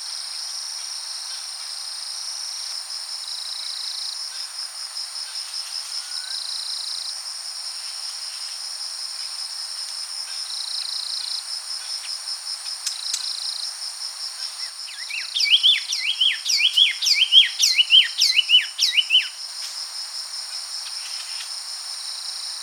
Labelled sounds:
Brown Tit-Babbler (Macronus striaticeps)
- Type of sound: call, song
- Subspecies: mindanensis
- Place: Near waterfall trail, Samar National Park, Eastern Visayas, Philippines
- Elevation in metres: 190
- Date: 2020-02-26 08:07
- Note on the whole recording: About four birds, feeding in low scrubby vegetation at forest edge